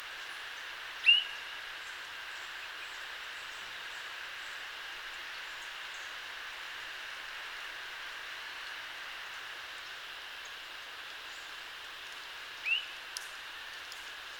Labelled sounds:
Swainson's Thrush (Catharus ustulatus)
- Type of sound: call
- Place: Аројо Секо, Xico, Veracruz, Mexico
- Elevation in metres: 1400
- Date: 2021-01-18 09:00